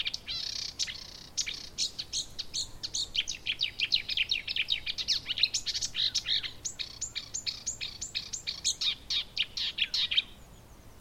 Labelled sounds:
Marsh Warbler (Acrocephalus palustris)